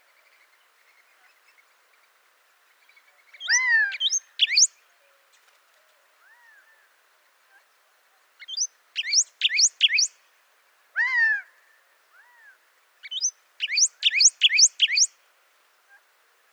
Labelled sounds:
Northern Cardinal (Cardinalis cardinalis)
- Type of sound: song